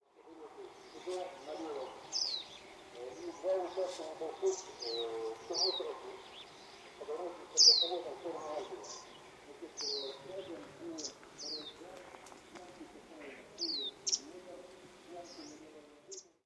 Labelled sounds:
Chestnut-flanked White-eye (Zosterops erythropleurus)
- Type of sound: call
- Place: Muraviovka Park, Russian Federation
- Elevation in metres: 120
- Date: 2016-05-21 11:02